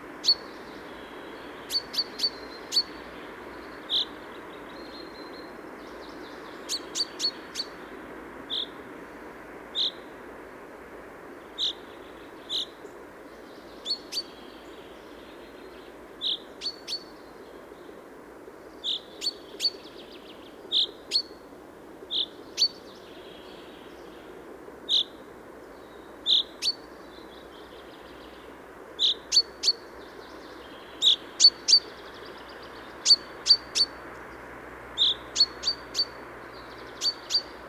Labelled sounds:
Common Chaffinch (Fringilla coelebs)